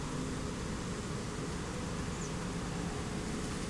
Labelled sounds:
Hawfinch (Coccothraustes coccothraustes)
- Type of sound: nocturnal flight call
- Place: Moeskroen, Henegouwen, Waals Gewest, Belgium
- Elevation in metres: 40
- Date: 2020-06-12 01:00